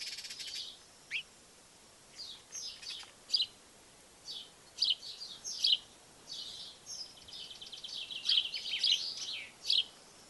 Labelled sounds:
House Sparrow (Passer domesticus)